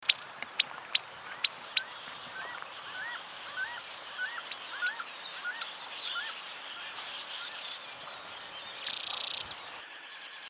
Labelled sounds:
Winding Cisticola (Cisticola marginatus)
- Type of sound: flight call
- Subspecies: suahelicus
- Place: PDs Patch, W of Arusha, Arusha Region, Tanzania
- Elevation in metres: 1400
- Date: 2017-11-07 14:29